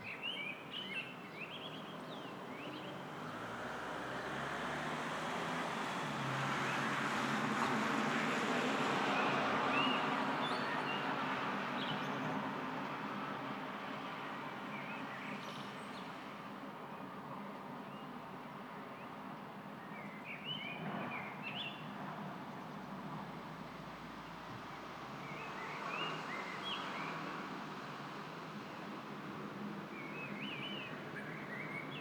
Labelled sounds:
Common Blackbird (Turdus merula)
- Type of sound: song